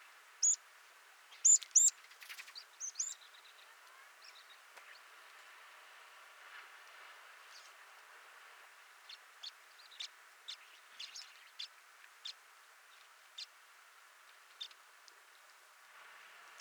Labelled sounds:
European Rock Pipit (Anthus petrosus)